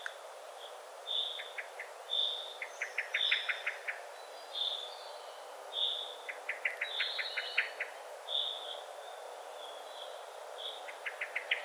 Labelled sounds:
Common Chaffinch (Fringilla coelebs)